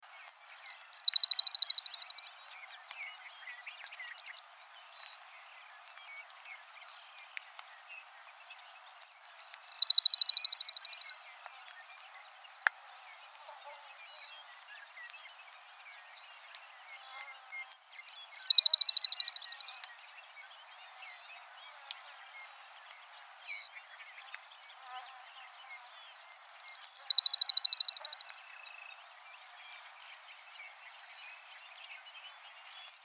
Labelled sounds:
Baird's Sparrow (Centronyx bairdii)
- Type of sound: song
- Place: Kidder County, North Dakota, United States
- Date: 2007-06-15 07:00